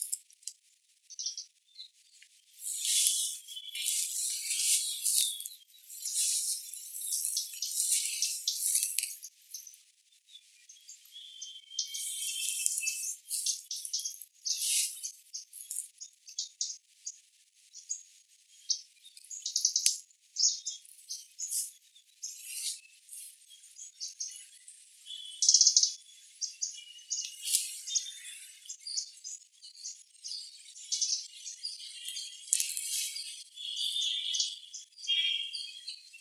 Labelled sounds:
Kashmir Flycatcher (Ficedula subrubra)
- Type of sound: call
- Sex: female
- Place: Kotagiri, Nilgiris, Tamil Nadu, India
- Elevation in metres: 1900
- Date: 2020-01-07 12:00